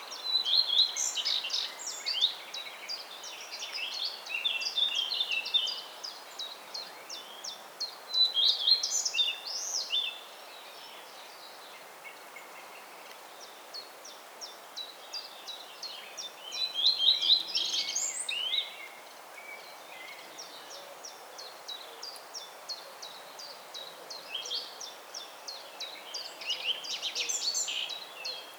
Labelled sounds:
Common Redstart (Phoenicurus phoenicurus)
- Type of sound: song